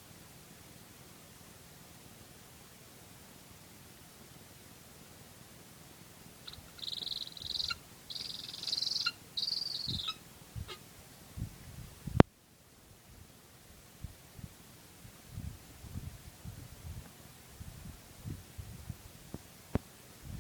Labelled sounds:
Wedge-tailed Eagle (Aquila audax)
- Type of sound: alarm call